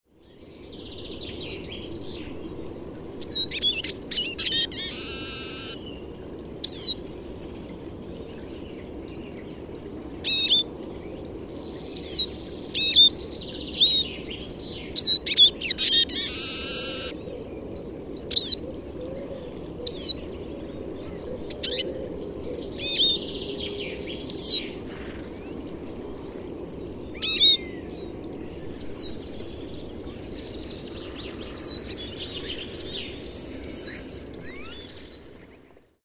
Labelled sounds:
Eurasian Siskin (Spinus spinus)
- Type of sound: call, song
- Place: Deidesheim (near Bad Dürkheim), Rhineland-Palatinate, Germany
- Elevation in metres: 190
- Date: 2013-03-28 07:43
- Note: Male singing in the top of a tree in extensively farmed vineyards on one of the first warm and sunny days in spring. Day with remarkable passerine migration. This individual very probably a migrant. At least five conspecifics close by. Equipment: Telinga Pro 7 Stereo Dat Mic, Sound Devices 702